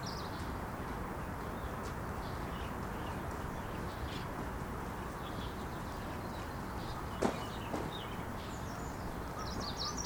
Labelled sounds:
Two-barred Warbler (Phylloscopus plumbeitarsus)